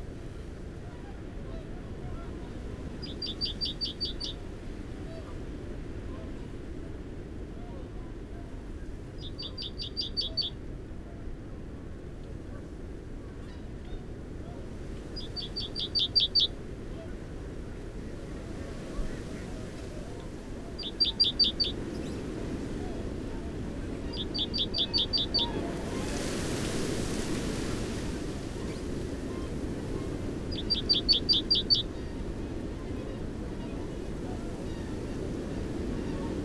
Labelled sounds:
Great Tit (Parus major)
- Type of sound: call